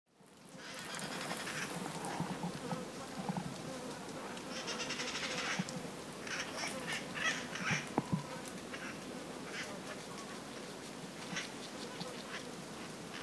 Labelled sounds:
Red-masked Parakeet (Psittacara erythrogenys)
- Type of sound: call, song
- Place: Reserva Natural La Ceiba (Zapotillo - Loja) Cabeza de Toro, Ecuador
- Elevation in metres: 460
- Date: 2014-09-03 10:30